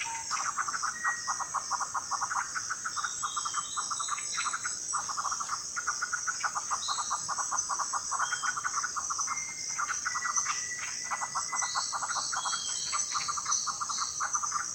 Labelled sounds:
Song Wren (Cyphorhinus phaeocephalus)